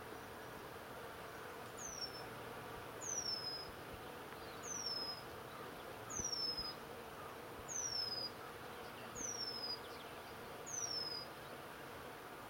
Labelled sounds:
Eurasian Penduline Tit (Remiz pendulinus)
- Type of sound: call
- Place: Pommier-de-Beaurepaire, Isère, Auvergne-Rhône-Alpes, France
- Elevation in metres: 360
- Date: 2019-03-22 09:30